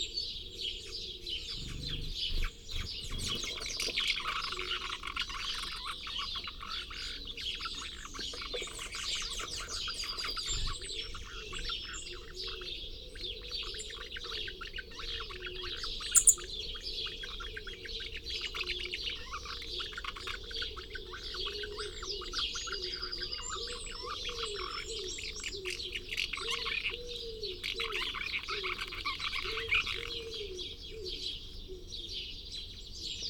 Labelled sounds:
Common House Martin (Delichon urbicum)
- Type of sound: begging call, call
- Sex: male
- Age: juvenile
- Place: Ryedale District (near Helperthorpe), North Yorkshire, England, United Kingdom
- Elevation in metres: 80
- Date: 2007-07-19 04:34
- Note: House martin calls ... not filtered ... parabolic ... recorded near to bird's nest